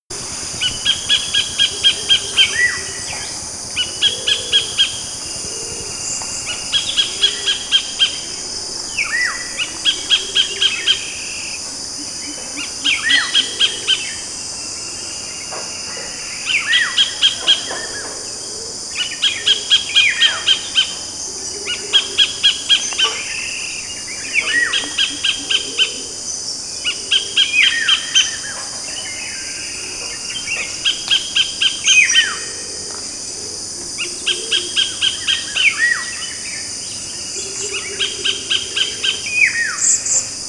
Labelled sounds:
Collared Kingfisher (Todiramphus chloris)
- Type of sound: song
- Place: Manipur NP (aka Mt Harriet) gate, India
- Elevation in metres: 117
- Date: 2022-04-14 07:18